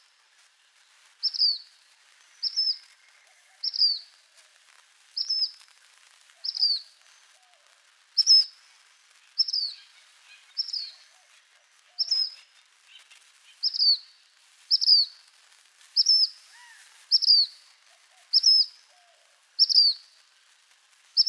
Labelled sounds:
Black Phoebe (Sayornis nigricans)
- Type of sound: dawn song